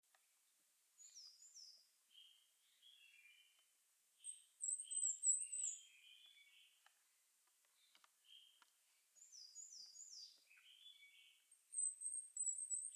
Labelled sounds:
Chestnut-crowned Warbler (Phylloscopus castaniceps)
- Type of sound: song
- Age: adult
- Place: 天目山, Hang Zhou Shi, Zhe Jiang Sheng, China
- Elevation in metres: 900
- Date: 2023-05-03 07:32